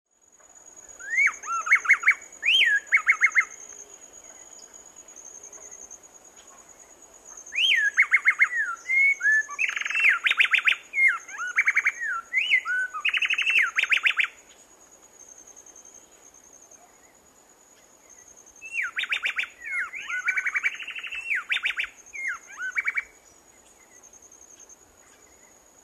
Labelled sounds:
Black-throated Wren (Pheugopedius atrogularis)
- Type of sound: song
- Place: New Greytown, Nicaragua
- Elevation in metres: 0